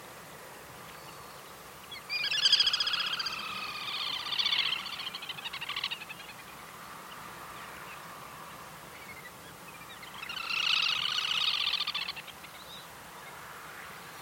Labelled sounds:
Little Grebe (Tachybaptus ruficollis)
- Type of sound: call
- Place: Grahamstown, Western District, Eastern Cape, South Africa
- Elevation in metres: 600
- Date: 2016-04-14 15:00
- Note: Some grebes seen swimming around on a sewage settling pond